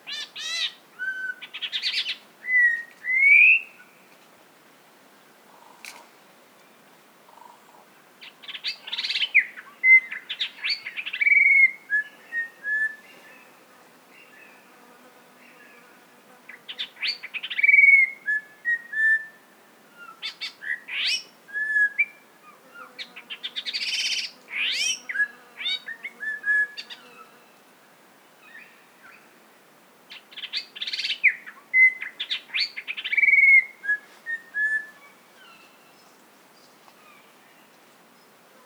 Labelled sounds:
Greater Ground Robin (Amalocichla sclateriana)
- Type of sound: song